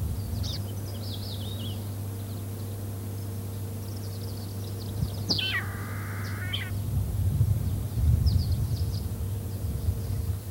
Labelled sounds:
Vegetarian Finch (Platyspiza crassirostris)
- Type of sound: song